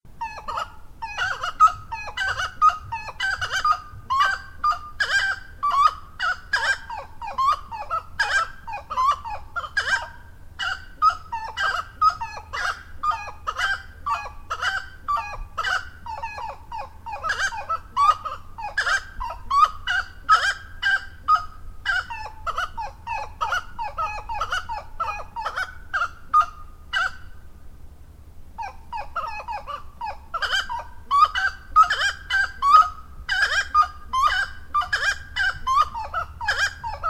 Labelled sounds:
Grey-cowled Wood Rail (Aramides cajaneus)
- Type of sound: song
- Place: Curva camino a ex quinta/campo de Omar Garcia, 7 km al sur de Federacion, Entre Rios, Argentina
- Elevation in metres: 41
- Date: 2010-03-11 19:30
- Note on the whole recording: El canto total grabado dura 3 min 20 seg, esta es la segunda parte desde 1 min 17 seg al final